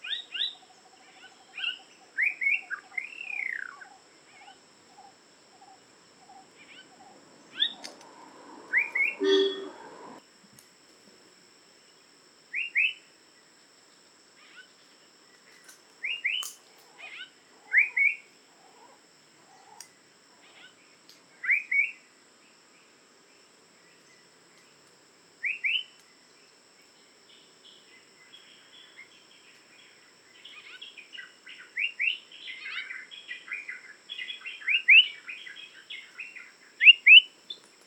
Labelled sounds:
Yellow-browed Bulbul (Acritillas indica)
- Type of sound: call